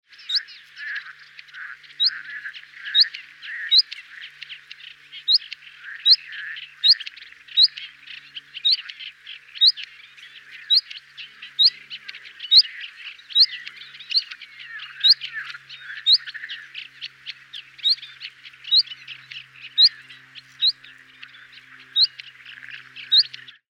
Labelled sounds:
Bluethroat (Luscinia svecica)
- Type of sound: alarm call
- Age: adult
- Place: Gmina Łęczyca (near Łęczyca), łęczycki, województwo łódzkie, Poland
- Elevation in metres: 100
- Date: 2020-05-15 07:00